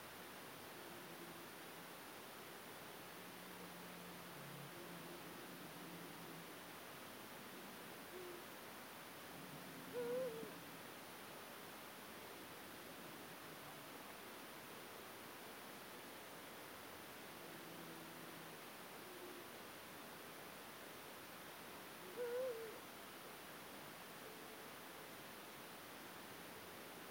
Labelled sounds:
Eurasian Eagle-Owl (Bubo bubo)
- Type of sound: song